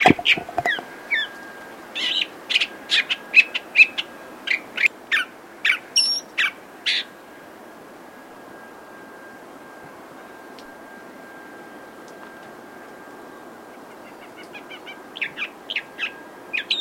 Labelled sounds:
California Thrasher (Toxostoma redivivum)
- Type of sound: song
- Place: Rubio Canyoon, Altadena, San Gabriel Mountains, Los Angeles County, California, United States
- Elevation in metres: 550
- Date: 2016-04-15 10:18
- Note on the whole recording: Recorded at a distance of about four meters in chaparral only about 200 m from a residential neighborhood. The bird was perched atop a laurel sumac. A leaf blower is audible in the background. Equipment: Sony PCM-M10 and a Sennheiser MKE-400. Modifications to the file: cropped